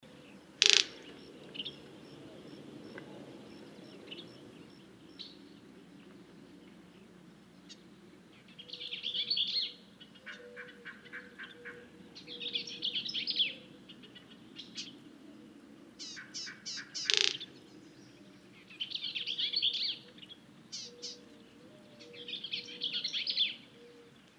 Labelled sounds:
Greater Roadrunner (Geococcyx californianus)
- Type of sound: bill rattle
- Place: San Bernardino National Wildlife Refuge, Cochise County, Arizona, United States
- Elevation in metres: 1100
- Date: 2014-08-29 07:36